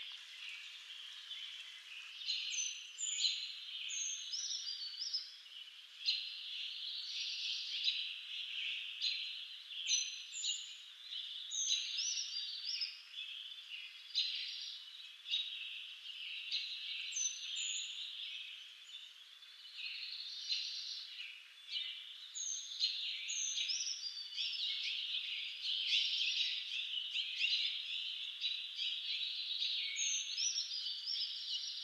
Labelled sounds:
Brown Creeper (Certhia americana)
- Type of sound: song